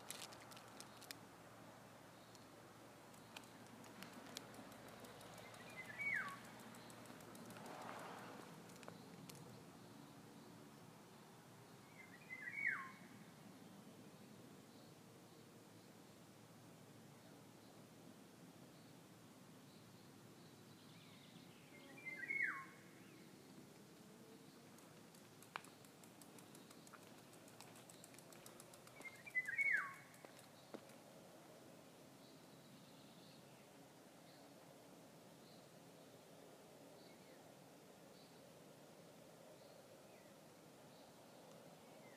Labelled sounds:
Eurasian Golden Oriole (Oriolus oriolus)
- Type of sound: song